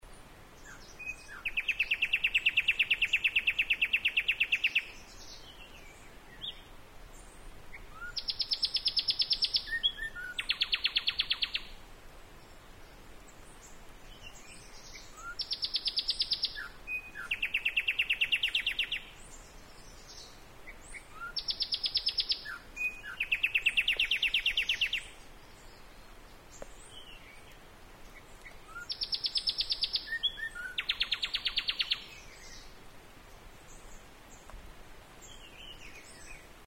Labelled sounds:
Sepia-brown Wren (Cinnycerthia olivascens)
- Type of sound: Song
- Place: Ventanas Peak Road, Jardin, Antioquia, W Andes, Colombia
- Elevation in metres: 2510
- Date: 2011-08-03 08:15